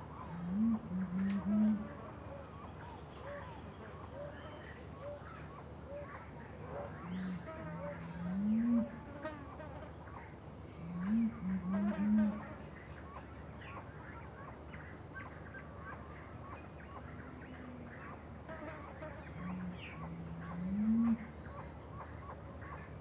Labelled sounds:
Crestless Curassow (Mitu tomentosum)
- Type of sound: song